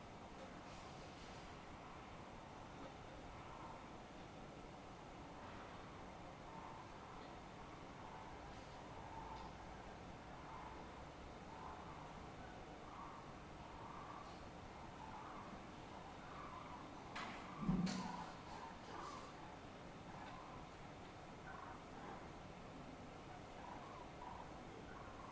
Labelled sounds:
Common Crane (Grus grus)
- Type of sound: flight call, nocturnal flight call
- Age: adult
- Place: Strasbourg, Bas-Rhin, Grand Est, France
- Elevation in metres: 140
- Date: 2020-11-07 22:00